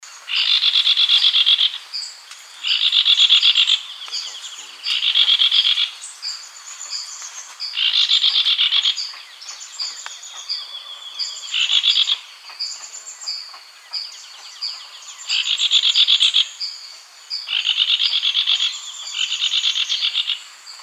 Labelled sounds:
Blue Vanga (Cyanolanius madagascarinus)
- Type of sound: call
- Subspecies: madagascarinus
- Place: Ranomafana National Park, Vohiparara, Madagascar
- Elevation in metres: 1200
- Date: 2012-11-12